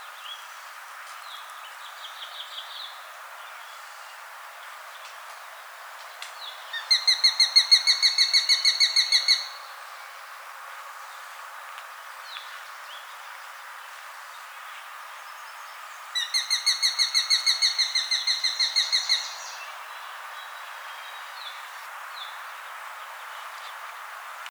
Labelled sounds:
Sharp-shinned Hawk (Accipiter striatus)
- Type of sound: call